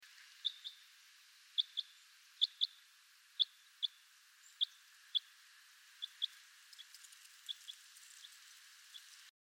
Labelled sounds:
Red Crossbill (Loxia curvirostra)
- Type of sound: call
- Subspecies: stricklandi
- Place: Crest Trail, Chiricahua Mountains, United States
- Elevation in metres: 2700
- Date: 2020-09-27 11:26